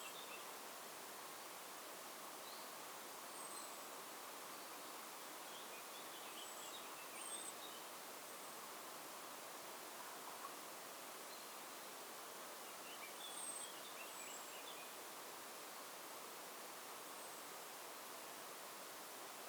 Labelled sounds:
European Robin (Erithacus rubecula)
- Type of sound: call